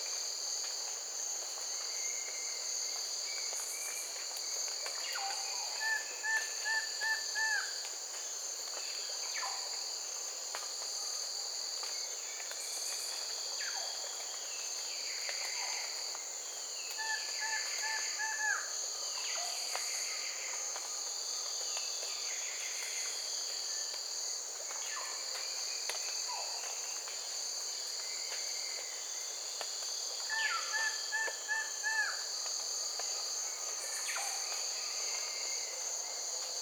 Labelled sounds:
Plain-winged Antshrike (Thamnophilus schistaceus)
- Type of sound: song